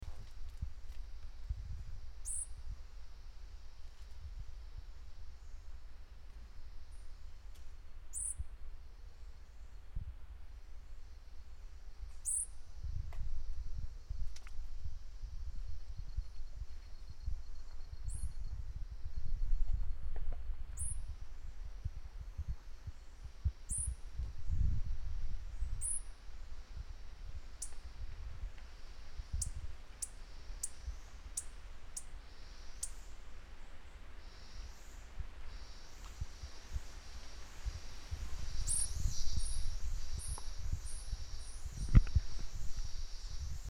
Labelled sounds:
Santa Marta Brushfinch (Atlapetes melanocephalus)
- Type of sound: call
- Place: Sierra Nevada de Santa Marta, Magdalena, Colombia
- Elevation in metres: 1900
- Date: 2008-02-01 10:15
- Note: Several calls: the normal Atlapetes tssrie, sharper tick notes and quick calls whulst taking off